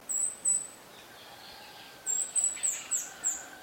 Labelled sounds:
Cinnamon Hummingbird (Amazilia rutila)
- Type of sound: song
- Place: La Villa Bosco Monje, Departamento de Masaya, Nicaragua
- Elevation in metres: 260
- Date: 2016-09-22 05:00